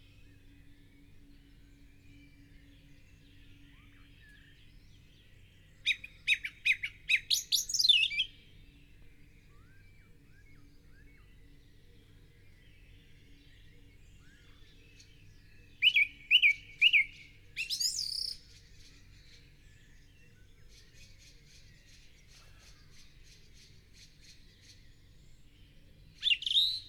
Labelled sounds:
Song Thrush (Turdus philomelos)
- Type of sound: song